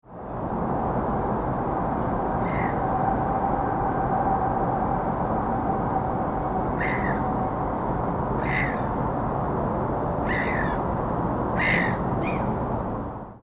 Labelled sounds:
Black-headed Gull (Chroicocephalus ridibundus)
- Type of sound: nocturnal flight call
- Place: Pihlajamäki, Helsinki, Uusimaa, Finland
- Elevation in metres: 40
- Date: 2020-04-08 22:39